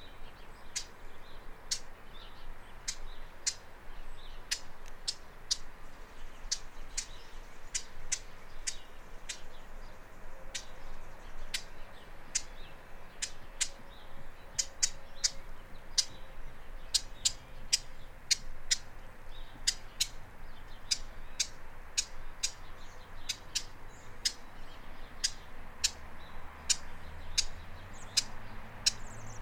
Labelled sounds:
Marsh Wren (Cistothorus palustris)
- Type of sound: call